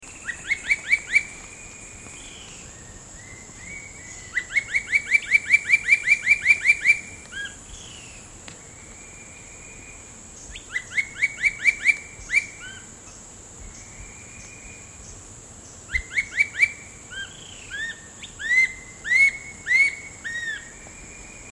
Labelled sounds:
White-eyed Attila (Attila bolivianus)
- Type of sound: call, song
- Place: Ilha Anavilhanas, west of Manaus, Brazil
- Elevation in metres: 6
- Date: 2005-09-28 9:00